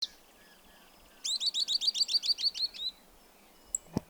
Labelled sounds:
Southern Beardless Tyrannulet (Camptostoma obsoletum)
- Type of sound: song
- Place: Brasilândia, Mato Grosso do Sul, Brazil
- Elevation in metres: 360
- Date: 2013-11-19 08:30